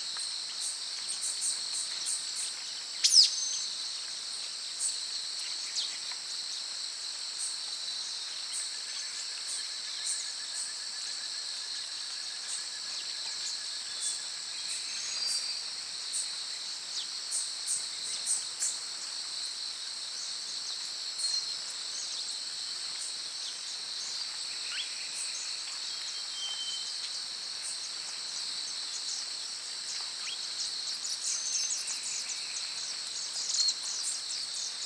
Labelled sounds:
McGregor's Cuckooshrike (Malindangia mcgregori)